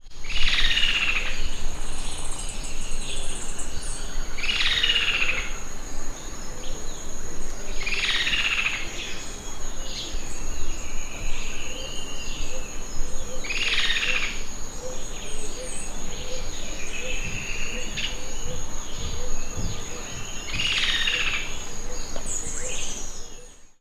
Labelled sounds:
Buff-throated Foliage-gleaner (Automolus ochrolaemus)
- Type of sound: song
- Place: Pooks Hill Lodge (near Springfield), Cayo District, Belize
- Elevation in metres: 90
- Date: 2023-04-20 07:44